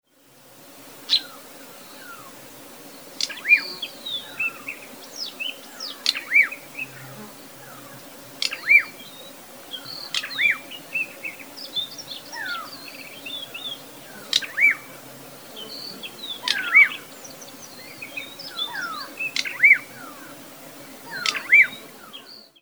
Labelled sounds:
Black-backed Puffback (Dryoscopus cubla)
- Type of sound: song
- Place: Vaalkop Dam, Bird Sanctuary section, North West, South Africa
- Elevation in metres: 1000
- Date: 2015-12-26 08:00
- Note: The typical snap and whistle of this species. Filtered slightly to reduce mic hiss